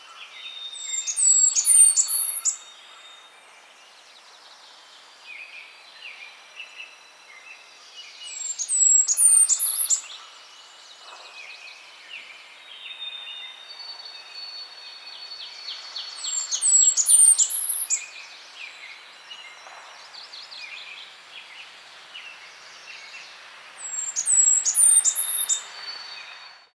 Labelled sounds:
Blackburnian Warbler (Setophaga fusca)
- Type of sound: song